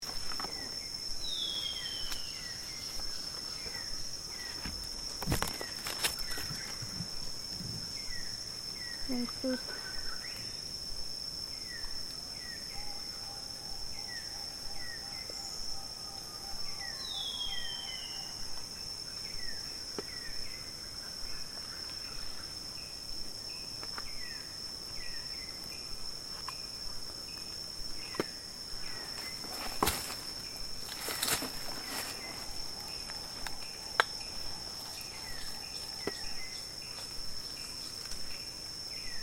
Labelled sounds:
African Emerald Cuckoo (Chrysococcyx cupreus)
- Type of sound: song
- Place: Mbam et Djerem National Park, WCS research station for Chimpanzee studies, main camp, Cameroon
- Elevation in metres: 750
- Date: 2019-03-04 10:00
- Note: Very common, heard mainly on forest edge, but also in forest interior. For me from canopy. Recording distance was 35 meters